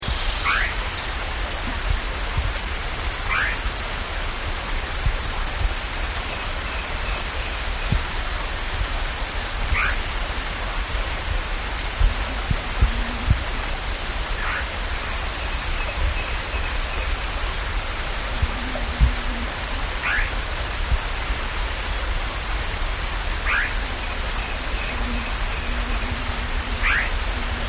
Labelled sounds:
Plain Antvireo (Dysithamnus mentalis)
- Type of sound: scolds?
- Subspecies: tavarae
- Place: Cerro Asunta Pata, La Paz, Bolivia
- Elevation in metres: 850
- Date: 1997-02-06 11:25
- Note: A male. At 1150 - 1200 m